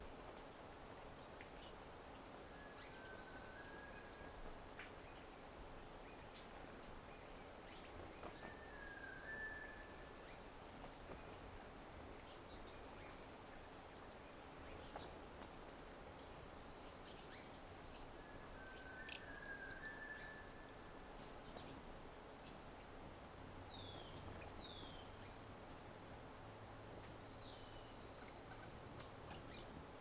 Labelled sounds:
Tyrian Metaltail (Metallura tyrianthina)
- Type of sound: call, song
- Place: La Colorada, Arcabuco, Boyacá, Colombia
- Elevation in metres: 2720